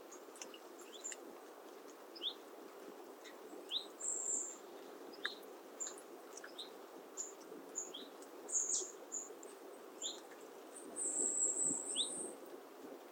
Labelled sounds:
Common Firecrest (Regulus ignicapilla)